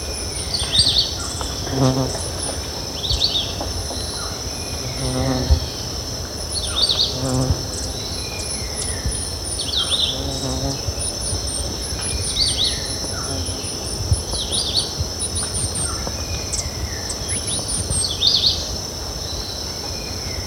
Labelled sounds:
Ecuadorian Piedtail (Phlogophilus hemileucurus)
- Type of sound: call